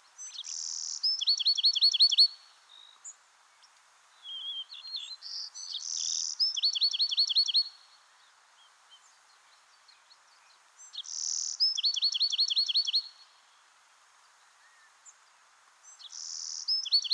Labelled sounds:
Bewick's Wren (Thryomanes bewickii)